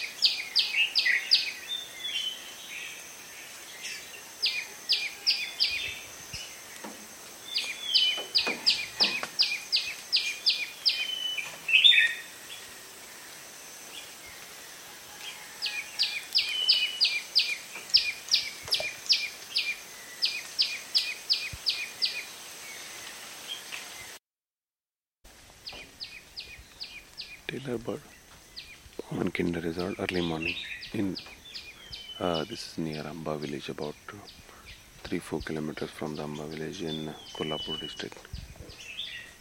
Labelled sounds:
Common Tailorbird (Orthotomus sutorius)
- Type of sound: song